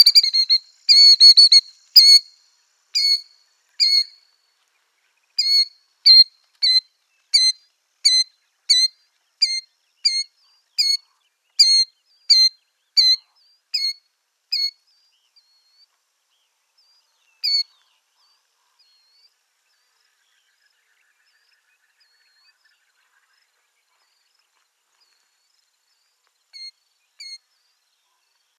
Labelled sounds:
Killdeer (Charadrius vociferus)
- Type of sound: call